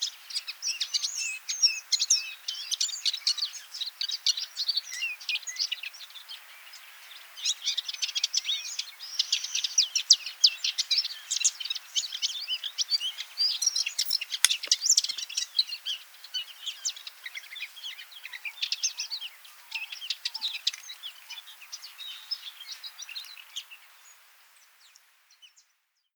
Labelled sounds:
Eastern Subalpine Warbler (Curruca cantillans)
- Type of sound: subsong